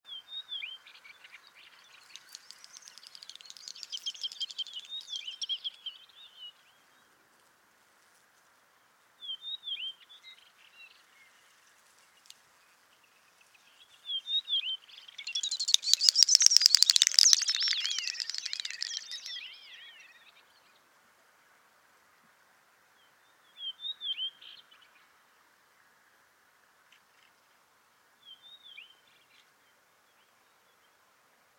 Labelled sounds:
Great Snipe (Gallinago media)
- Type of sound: song
- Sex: male
- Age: adult
- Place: Skjellbreid, Lierne Municipality, Trøndelag, Norway
- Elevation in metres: 650
- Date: 2020-06-20 23:10